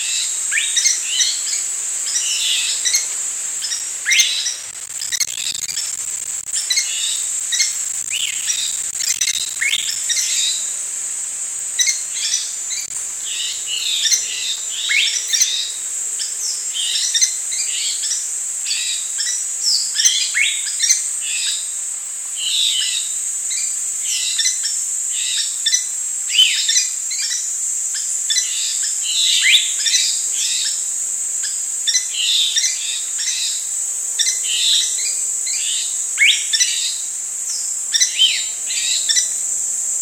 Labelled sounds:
White-bellied Tody-Tyrant (Hemitriccus griseipectus)
- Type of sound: call